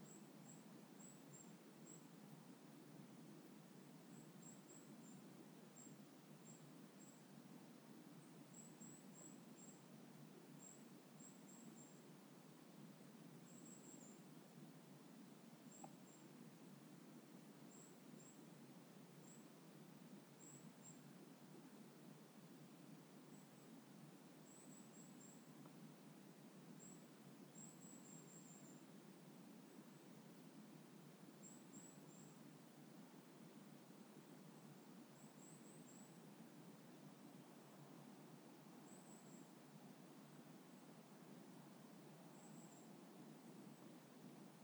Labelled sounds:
Goldcrest (Regulus regulus)
- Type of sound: call